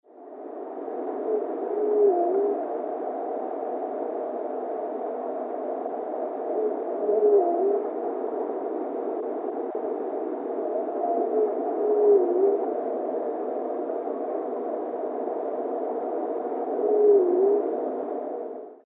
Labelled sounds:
White-tipped Dove (Leptotila verreauxi)
- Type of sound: song
- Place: Acambuco, Tartagal, Salta, Argentina
- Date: 2005-03-31